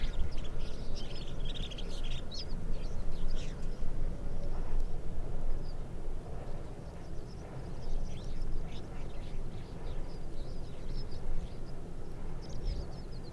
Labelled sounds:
Grey-crowned Rosy Finch (Leucosticte tephrocotis)
- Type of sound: call, flight call
- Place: Kevin Rim, Toole County, Montana, United States
- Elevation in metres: 1200
- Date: 2014-12-24 08:49